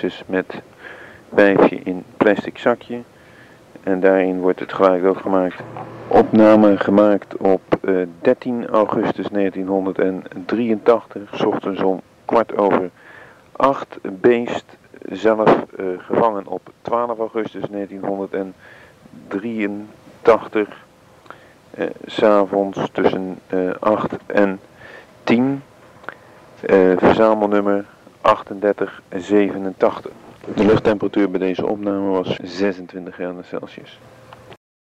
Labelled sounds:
Dendropsophus marmoratus